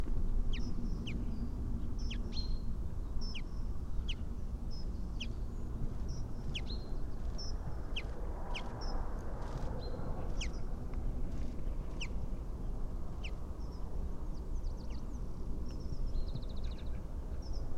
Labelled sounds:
Common Chaffinch (Fringilla coelebs)
- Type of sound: flight call
- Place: Longford, Longford, County Longford, Ireland
- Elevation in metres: 50
- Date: 2021-11-23 11:00